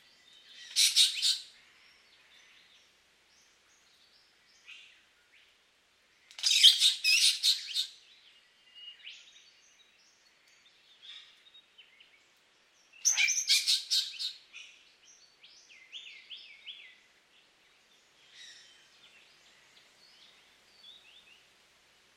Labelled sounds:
Tooth-billed Bowerbird (Scenopoeetes dentirostris)
- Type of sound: song